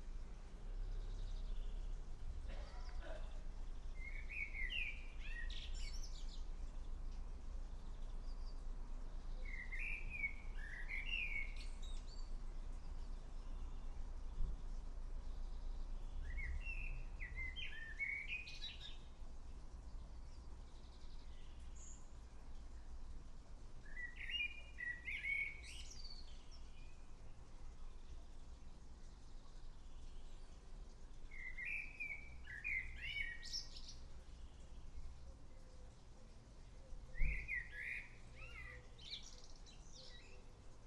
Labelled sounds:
Common Blackbird (Turdus merula)
- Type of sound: song